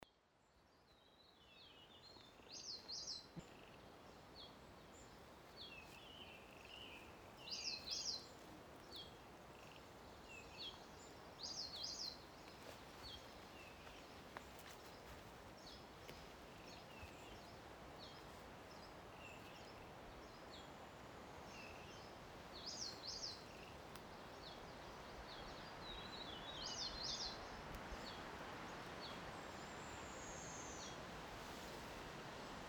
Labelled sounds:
Hume's Leaf Warbler (Phylloscopus humei)
- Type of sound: call, song
- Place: Lianhua Mountain Gansu Province, China
- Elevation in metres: 3000
- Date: 2022-06-28 6:48